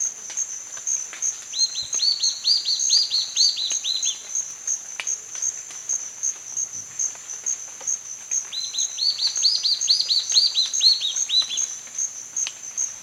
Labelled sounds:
Spot-backed Antbird (Hylophylax naevius)
- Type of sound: song